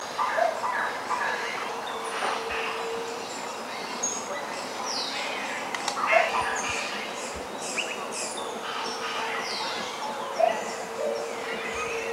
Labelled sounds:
Russet-crowned Motmot (Momotus mexicanus)
- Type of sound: song
- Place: La Bajada, Nayarit, Mexico
- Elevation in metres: 50
- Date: 2002-04-01 06:00
- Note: ID certainty 100%. (Archiv. tape 145 side A track 21 seq. B)